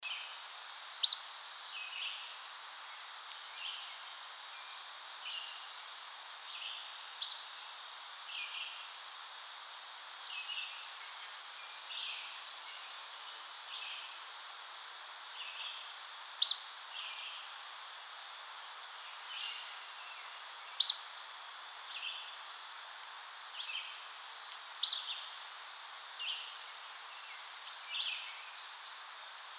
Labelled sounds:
Acadian Flycatcher (Empidonax virescens)
- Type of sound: call
- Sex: female
- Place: Morton Arboretum, DuPage County, Illinois, United States
- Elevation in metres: 220
- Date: 2016-07-09 13:14
- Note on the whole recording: "pweet" and "pwer" calls. At around 1:20 she returns to the nest, at which point she switches from "pweet" calls to "pwer" calls (beginning again at 1:39). Nearby male could be heard singing, hence identifying this individual as the female